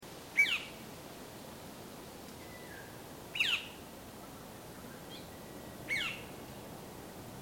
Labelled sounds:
Australasian Figbird (Sphecotheres vieilloti)
- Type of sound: call
- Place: East Point, Darwin Municipality, Northern Territory, Australia
- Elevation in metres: 20
- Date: 2022-06-12 08:00
- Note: A single bird calling three times from the forest